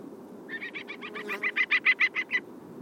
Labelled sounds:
Black-chested Buzzard-Eagle (Geranoaetus melanoleucus)
- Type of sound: call
- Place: Ciénaga, Magdalena, Colombia
- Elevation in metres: 3400
- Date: 2016-12-17 07:00